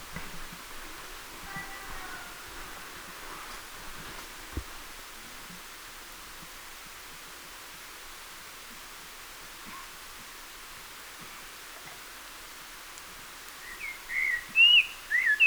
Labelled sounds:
Common Blackbird (Turdus merula)
- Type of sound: song